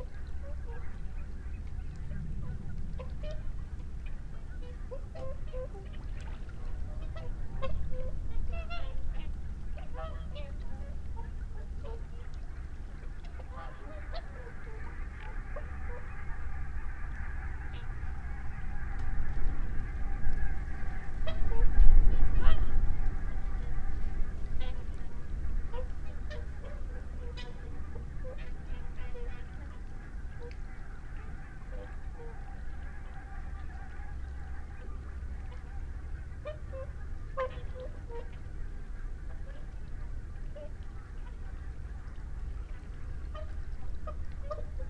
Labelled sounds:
Whooper Swan (Cygnus cygnus)